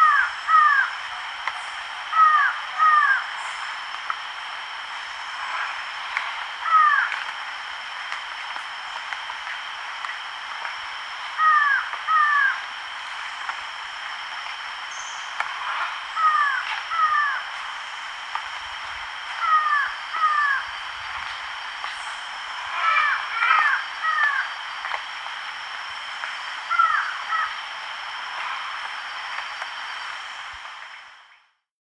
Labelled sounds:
Black-crowned Antshrike (Thamnophilus atrinucha)